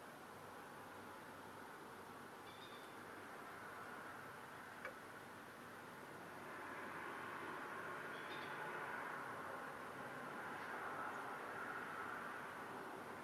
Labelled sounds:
Common Moorhen (Gallinula chloropus)